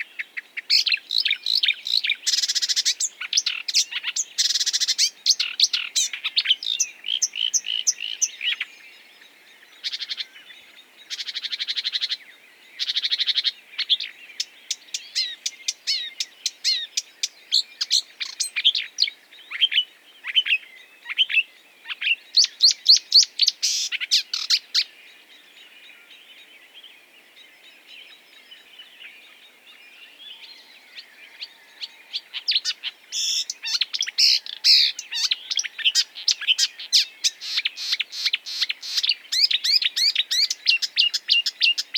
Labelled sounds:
Marsh Warbler (Acrocephalus palustris)
- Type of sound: song